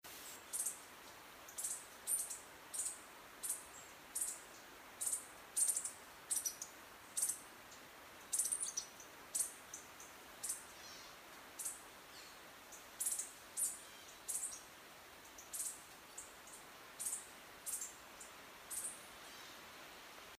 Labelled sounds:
Black-eared Warbler (Basileuterus melanotis)
- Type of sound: call
- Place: Reserva Curi-Cancha, Monteverde, Costa Rica
- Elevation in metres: 1500
- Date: 2016-07-30 14:30
- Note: A couple of them foraging about 25ft from me in the moderately dense forest understory. Amplified and high pass filter with Audacity